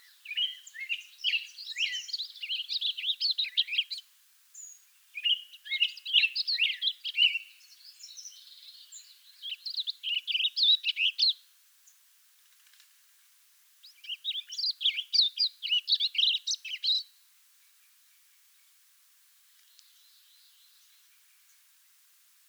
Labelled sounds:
Warbling Vireo (Vireo gilvus)
- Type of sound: subsong